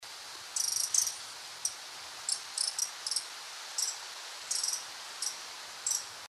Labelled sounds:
Long-tailed Woodnymph (Thalurania watertonii)
- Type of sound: call
- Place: Estação Ecológica de Murici, Murici, Alagoas, Brazil
- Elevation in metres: 560
- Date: 2007-12-08 12:17